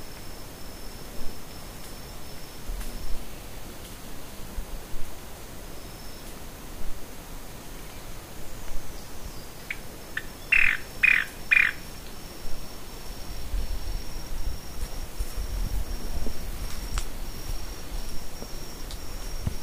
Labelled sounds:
Ochre-faced Tody-Flycatcher (Poecilotriccus plumbeiceps)
- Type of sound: song